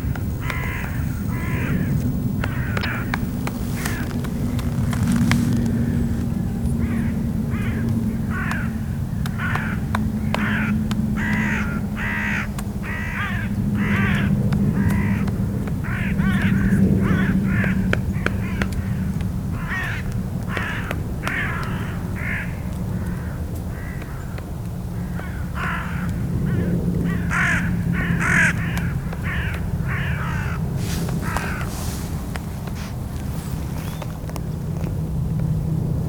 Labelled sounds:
Black Woodpecker (Dryocopus martius)
- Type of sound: knocks
- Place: Urzhumka, Zvenigovsky District, Mari El Republic, Russian Federation
- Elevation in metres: 60
- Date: 2014-02-15 11:00